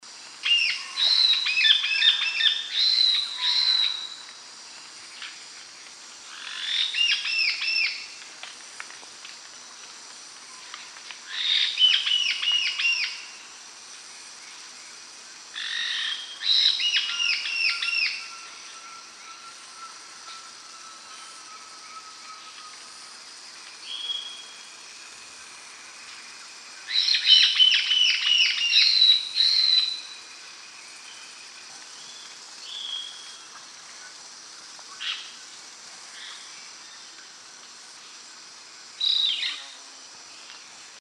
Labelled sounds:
White-bellied Parrot (Pionites leucogaster)
- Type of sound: call
- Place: Parque Estadual Chandless, Santa Rosa do Purus, Acre, Brazil
- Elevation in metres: 250
- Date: 2008-08-08 17:50
- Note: DCB 631-13